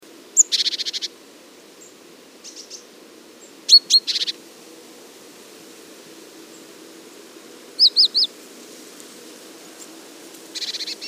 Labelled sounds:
Great Tit (Parus major)
- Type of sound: call
- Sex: male
- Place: Gmina Urszulin (near Zabrodzie), Włodawa County, Lublin Voivodeship, Poland
- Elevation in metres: 160
- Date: 2013-10-12 15:02
- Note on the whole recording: bird in flock about 12 birds, migrating to the west, "rusian" type